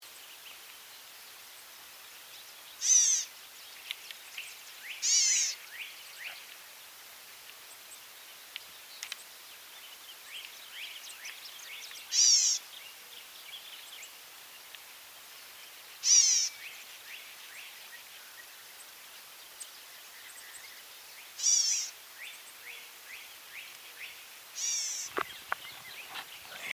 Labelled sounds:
Black-capped Gnatcatcher (Polioptila nigriceps)
- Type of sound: call
- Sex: male
- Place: Green Valley, Pima County, Arizona, United States
- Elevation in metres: 1300
- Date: 2019-08-04 06:30
- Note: about 5m away in mesquite shrubland near riparian area